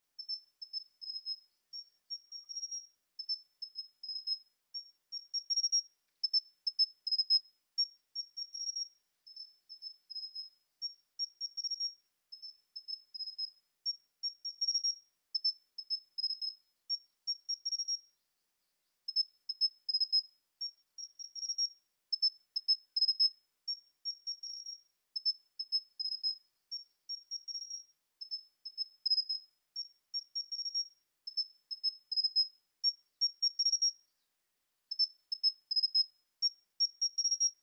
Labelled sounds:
Spotted Elachura (Elachura formosa)
- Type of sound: song
- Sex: male
- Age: adult
- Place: 天目山, Hangzhou, Zhejiang, China
- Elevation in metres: 1100
- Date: 2023-05-02 06:18